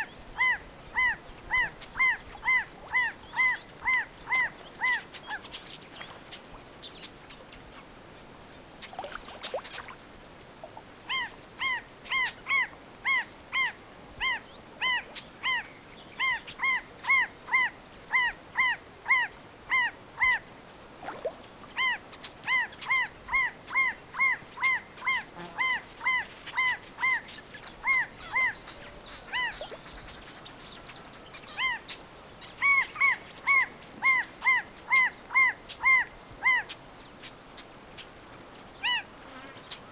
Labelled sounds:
African Jacana (Actophilornis africanus)
- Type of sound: call